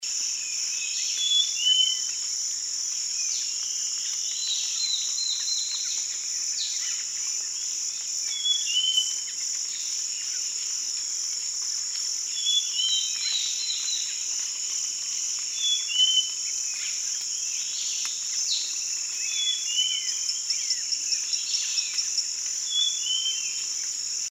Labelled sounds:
Tawny-crowned Greenlet (Tunchiornis ochraceiceps)
- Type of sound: song
- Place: Parque Nacional da Amazônia, Brazil
- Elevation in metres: 90
- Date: 2000-11-21 07:37
- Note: Tracoá trail - transitional forest beside igarapé - natural - with mixed flock, 30-40m away - seen after playback